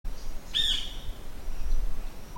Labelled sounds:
Golden-olive Woodpecker (Colaptes rubiginosus)
- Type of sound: call
- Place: Finca Cashapa (Sector Las Urupas), Rio Amarillo, Santa Rita, Copan, Honduras
- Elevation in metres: 800
- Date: 2015-10-09 17:00